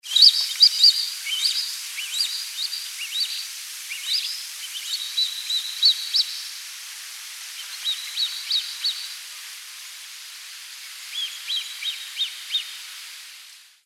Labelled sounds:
Brazilian Teal (Amazonetta brasiliensis)
- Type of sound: song
- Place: Acambuco, Tartagal, Salta, Argentina
- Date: 2005-03-27